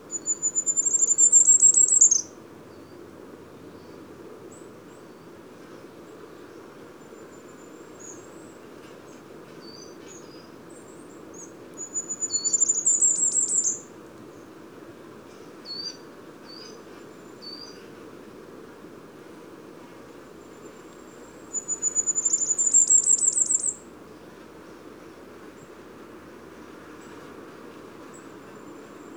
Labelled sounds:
Common Firecrest (Regulus ignicapilla)
- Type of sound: song